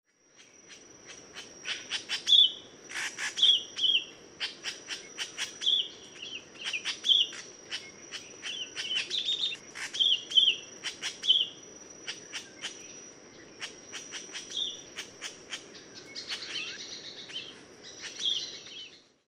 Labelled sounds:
Fiji Shrikebill (Clytorhynchus vitiensis)
- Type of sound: call
- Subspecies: layardi
- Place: Vidawa Rainforest Hike, Vidawa, Taveuni, Fiji
- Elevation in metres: 600
- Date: 2012-06-18 08:46
- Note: The higher pitched calls uttered by a possible juvenile bird that fluttered its wings while begging for food from another bird that uttered the harsh warning calls (in reaction to us watching them). No plumage differences in the possible juvenile to the other bird seen.Recording equipment: Telinga Pro 7 stereo dat mic, sound devices 702